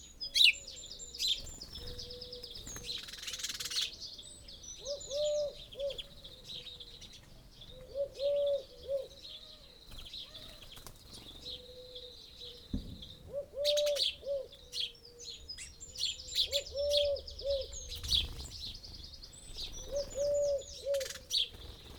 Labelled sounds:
House Sparrow (Passer domesticus)
- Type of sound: call